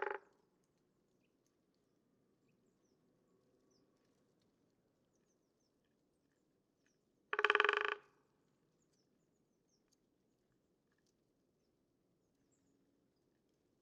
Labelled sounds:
Great Spotted Woodpecker (Dendrocopos major)
- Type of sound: drumming